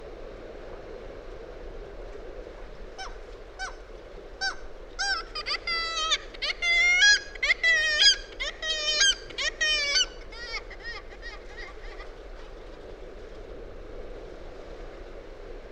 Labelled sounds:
Black-legged Kittiwake (Rissa tridactyla)
- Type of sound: call
- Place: Wicklow, County Wicklow, Ireland
- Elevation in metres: 0
- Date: 2022-05-02 3:14